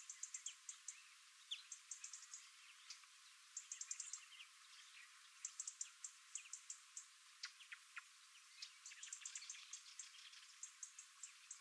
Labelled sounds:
European Robin (Erithacus rubecula)
- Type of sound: call